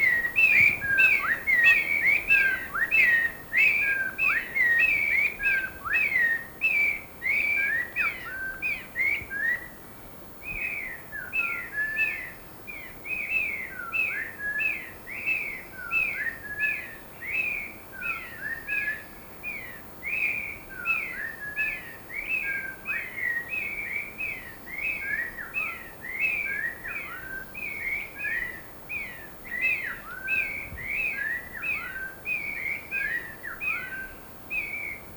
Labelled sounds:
Large Wren-Babbler (Turdinus macrodactylus)
- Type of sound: song